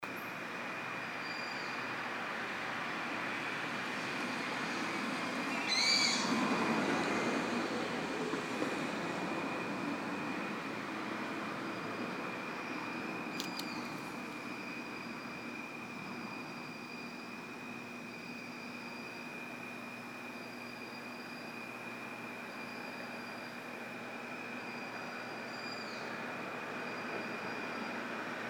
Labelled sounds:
Striped Owl (Asio clamator)
- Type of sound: call
- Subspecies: clamator
- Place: Medellin, Antioquia, Colombia
- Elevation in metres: 1500
- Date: 2015-04-06 01:00
- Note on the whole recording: Couple in an urban environment